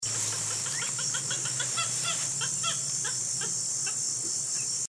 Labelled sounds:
Purple Gallinule (Porphyrio martinica)
- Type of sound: call
- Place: Finca Las Brisas - Vd El Vergel - Piamonte (Cauca), Colombia
- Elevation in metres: 260
- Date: 2021-06-22 07:30